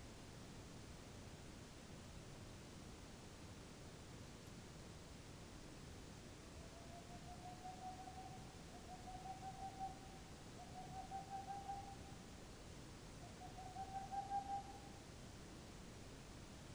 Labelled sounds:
Boreal Owl (Aegolius funereus)
- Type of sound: song